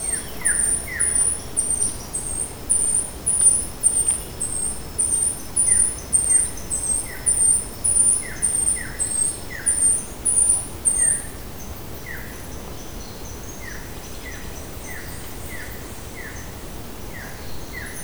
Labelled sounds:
Olive-striped Flycatcher (Mionectes olivaceus)
- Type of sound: song